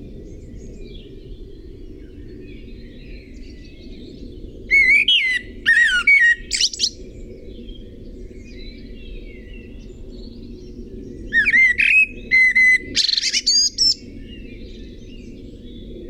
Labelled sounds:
Common Blackbird (Turdus merula)
- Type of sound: song